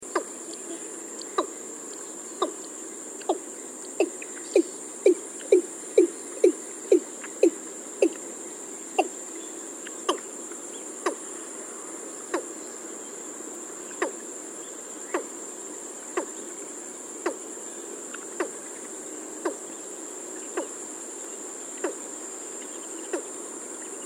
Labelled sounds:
Watercock (Gallicrex cinerea)
- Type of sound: call, song
- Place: Shrigao, Bicholim, North Goa, Goa, India
- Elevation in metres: 0
- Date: 2014-07-17 18:23